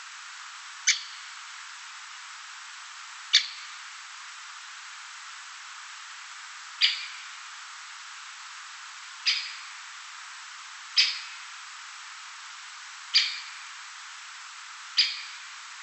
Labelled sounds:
Great Spotted Woodpecker (Dendrocopos major)
- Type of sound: call